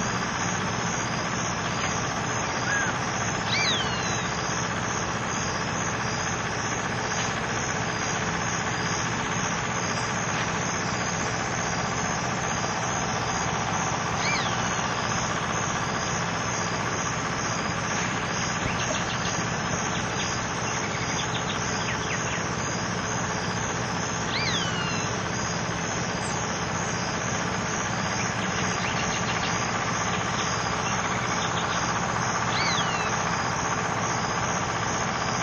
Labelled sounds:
Roadside Hawk (Rupornis magnirostris)
- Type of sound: call